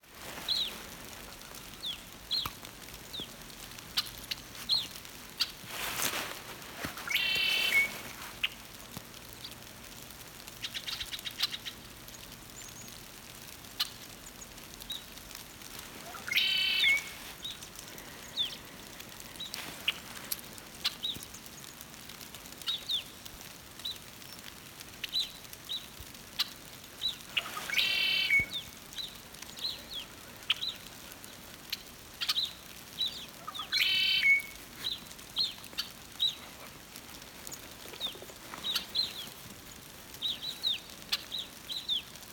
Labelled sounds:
Evening Grosbeak (Hesperiphona vespertina)
- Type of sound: call, song
- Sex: female, male
- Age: adult
- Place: Allenspark, Boulder County, Colorado, United States
- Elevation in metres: 2600
- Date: 2020-03-19 13:16
- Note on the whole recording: natural vocalization of 5 adults sitting in a Ponderosa Pine near feeders while snowing